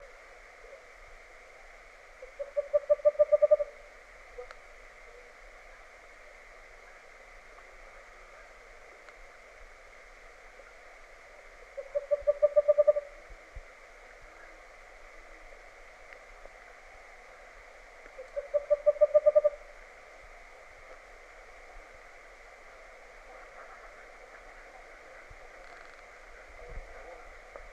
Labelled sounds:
Western Screech Owl (Megascops kennicottii)